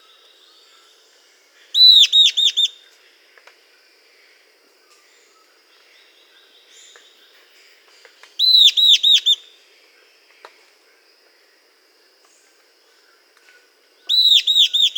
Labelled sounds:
Euler's Flycatcher (Lathrotriccus euleri)
- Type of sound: song